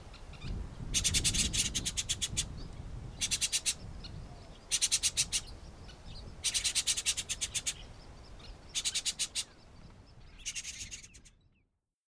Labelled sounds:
Bullock's Oriole (Icterus bullockii)
- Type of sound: begging call